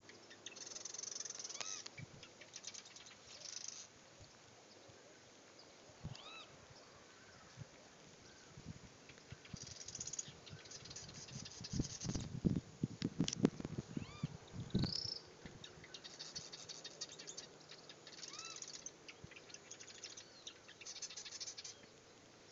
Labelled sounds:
Marsh Wren (Cistothorus palustris)
- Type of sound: call, song
- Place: Camino al Cocodrilario, San Blas, Nayarit, Mexico
- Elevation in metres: 0
- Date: 2015-03-15 11:10